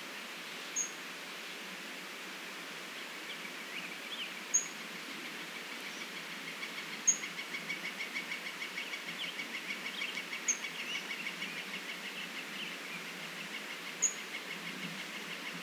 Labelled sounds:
Cordilleran Flycatcher (Empidonax occidentalis)
- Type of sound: call